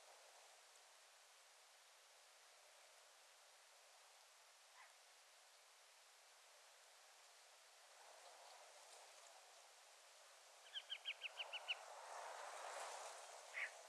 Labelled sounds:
Short-eared Owl (Asio flammeus)
- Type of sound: call